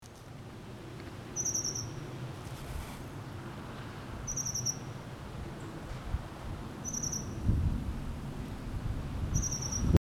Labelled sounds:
Siberian Accentor (Prunella montanella)
- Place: Laotieshan, Liaoning, China
- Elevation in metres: 25
- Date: 2012-02-11